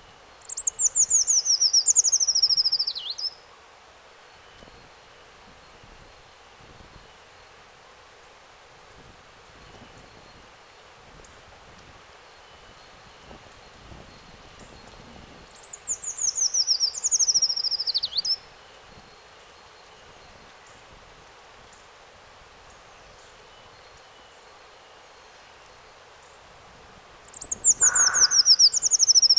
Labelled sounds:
Eurasian Treecreeper (Certhia familiaris)
- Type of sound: song